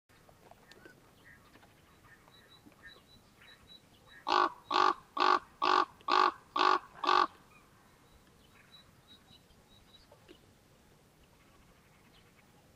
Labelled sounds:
Northern Raven (Corvus corax)
- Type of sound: call
- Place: Oder-Spree (near Storkow (Mark)), Brandenburg, Germany
- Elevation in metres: 40
- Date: 2019-02-24 07:24